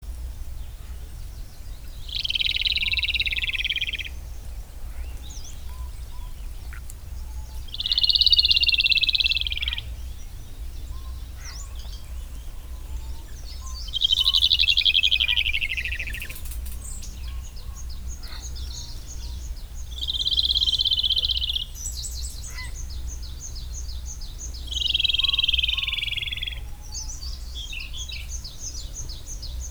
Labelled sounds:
Rufous-tailed Robin (Larvivora sibilans)
- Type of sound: song
- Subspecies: sibilans
- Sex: male
- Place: Khasanskiy rayon, Primorskiy kray, Russian Federation
- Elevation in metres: 130
- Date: 2015-05-14 07:30